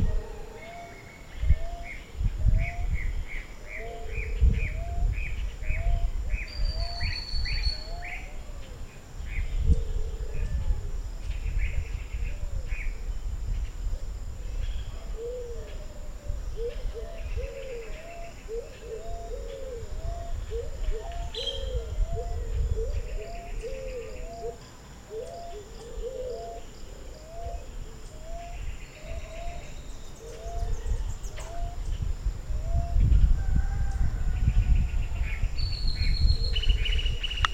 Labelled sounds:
Common Ground Dove (Columbina passerina)
- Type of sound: song